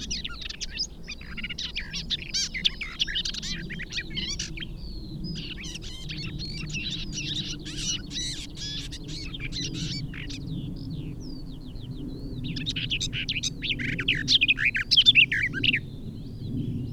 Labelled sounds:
Garden Warbler (Sylvia borin)
- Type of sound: song